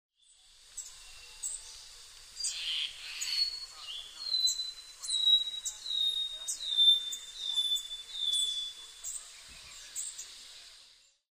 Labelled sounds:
Sabine's Puffback (Dryoscopus sabini)
- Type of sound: song
- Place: Kakum National Park, Ghana
- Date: 2022-03-22 11:00